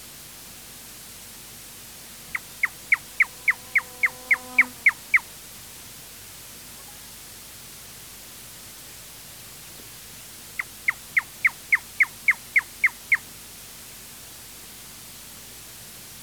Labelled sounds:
Sandy Gallito (Teledromas fuscus)
- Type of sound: song